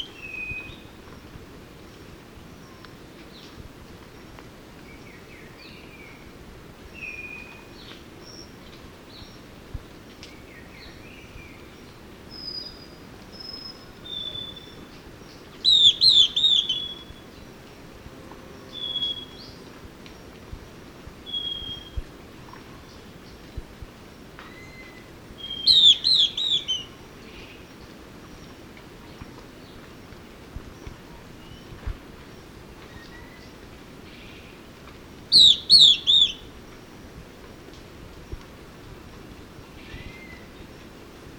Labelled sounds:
Grey-breasted Flycatcher (Lathrotriccus griseipectus)
- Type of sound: song